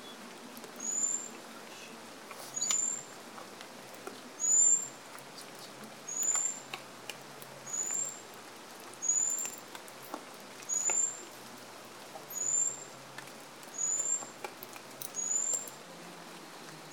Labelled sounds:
Wrenthrush (Zeledonia coronata)